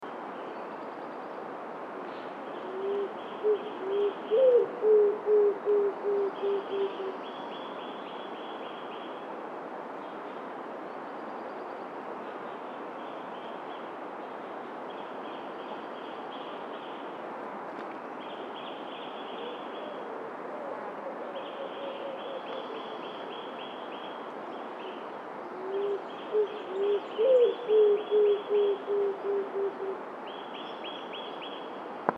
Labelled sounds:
Eastern Bronze-naped Pigeon (Columba delegorguei)
- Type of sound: song
- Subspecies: sharpei
- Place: Magamba Forest, Mazumbai Forest Reserve, Tanga, Tanzania
- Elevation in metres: 1700
- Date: 2017-10-22 13:02